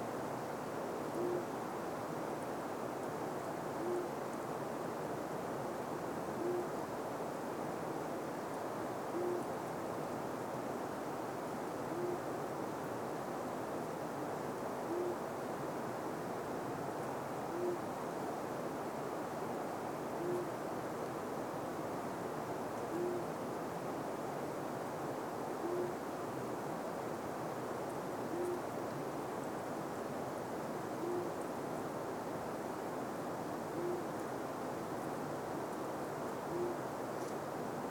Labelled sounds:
Long-eared Owl (Asio otus)
- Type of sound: song